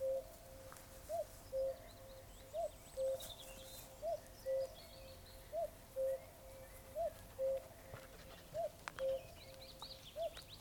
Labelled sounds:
Common Cuckoo (Cuculus canorus)
- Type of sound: song